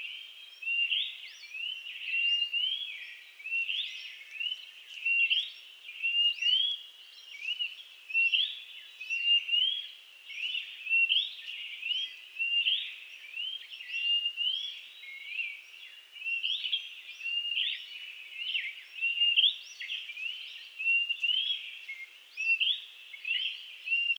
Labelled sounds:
Greater Pewee (Contopus pertinax)
- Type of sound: dawn song